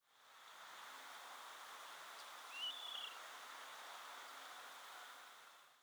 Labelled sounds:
Water Rail (Rallus aquaticus)
- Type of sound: nocturnal flight call
- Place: Kabeltromlebakken, Grenen, Skagen, Fredrikshavn Kommune, Denmark
- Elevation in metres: 0
- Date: 2020-08-31 03:35